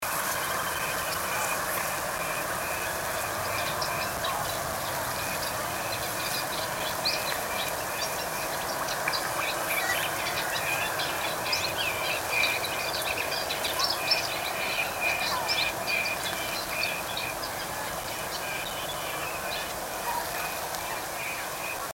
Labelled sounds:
Moustached Warbler (Acrocephalus melanopogon)
- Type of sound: song
- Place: near Mirador de Cal Malet, Delta del Llobregat, Barcelona, Catalunya, Spain
- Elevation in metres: 0
- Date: 2014-02-16 15:45
- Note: Unseen bird singing on and off from reedbed next to round wooden tower construction (Mirador de Cal Malet). Overcast weather. Recorded with internal microphone of Edirol R09-HR